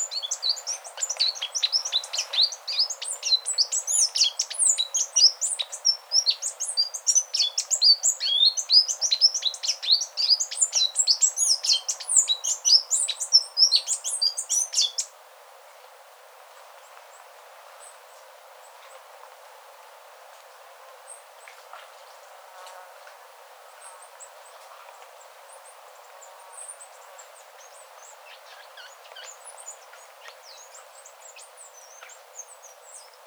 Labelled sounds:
Rufous-browed Hemispingus (Poospiza rufosuperciliaris)